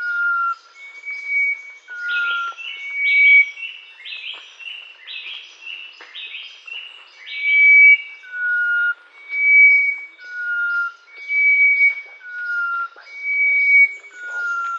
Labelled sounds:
Chestnut-breasted Wren (Cyphorhinus thoracicus)
- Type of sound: alarm call